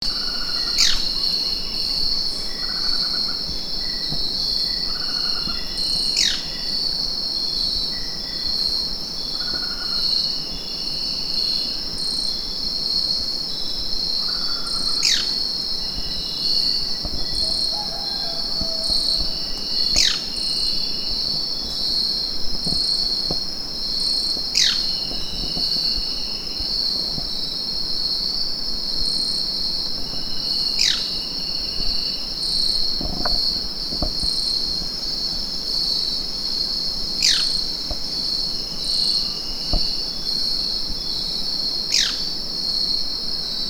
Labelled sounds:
White-bearded Manakin (Manacus manacus)
- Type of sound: call
- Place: Santa Cruz Cabrália, Bahia, Brazil
- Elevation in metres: 130
- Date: 2014-05-31 06:30
- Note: FCF01018 - Fonoteca Casa da Floresta